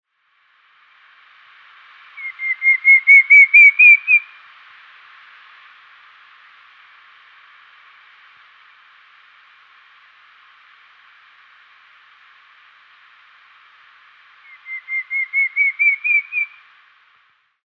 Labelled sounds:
Speckle-breasted Antpitta (Cryptopezus nattereri)
- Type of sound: song
- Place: Reserva Yaguarundi, Misiones, Argentina
- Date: 2004-05-15